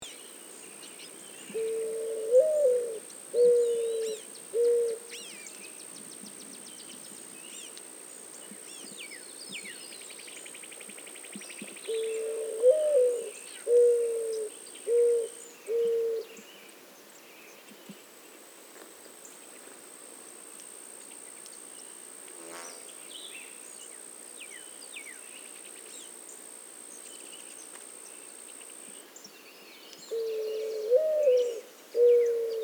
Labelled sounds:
Mourning Dove (Zenaida macroura)
- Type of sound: song
- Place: near Rocksprings, Edwards Co., Texas, United States
- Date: 2009-05-29 19:00